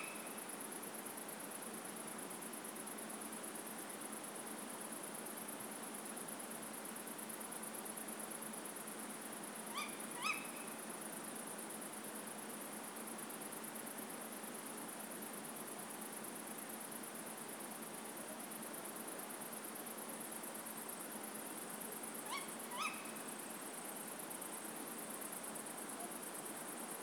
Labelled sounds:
Tawny Owl (Strix aluco)
- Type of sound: call